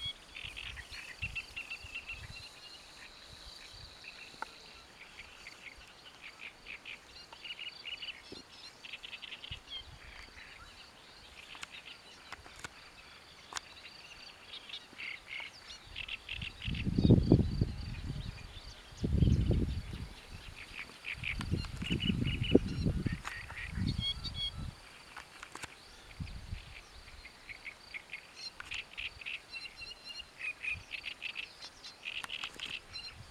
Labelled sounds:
Great Reed Warbler (Acrocephalus arundinaceus)
- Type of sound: song